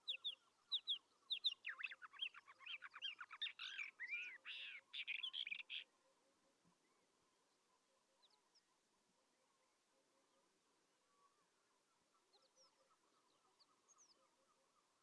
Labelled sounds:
Isabelline Wheatear (Oenanthe isabellina)
- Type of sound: song